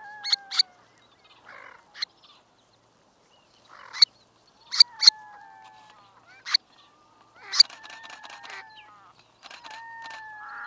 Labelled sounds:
Tufted Duck (Aythya fuligula)
- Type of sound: call